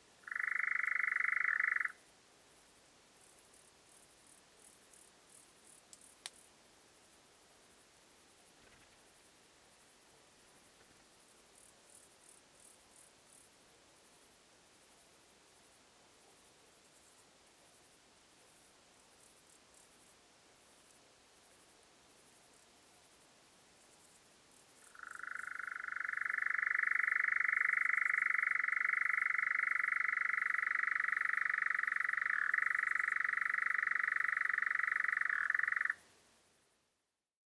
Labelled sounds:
European Nightjar (Caprimulgus europaeus)